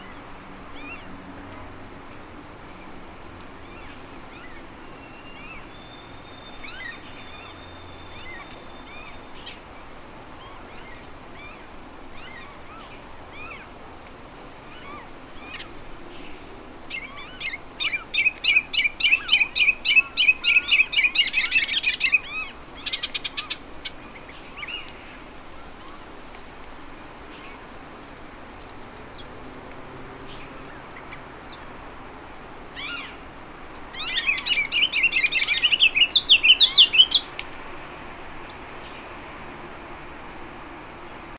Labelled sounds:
Ruby-crowned Kinglet (Corthylio calendula)
- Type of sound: song